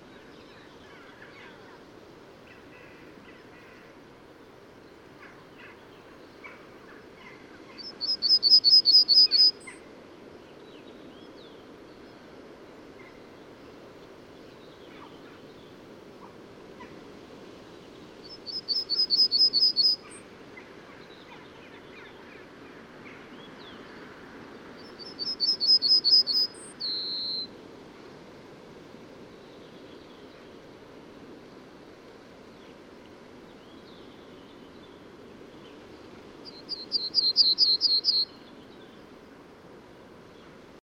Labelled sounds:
Pine Bunting (Emberiza leucocephalos)
- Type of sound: song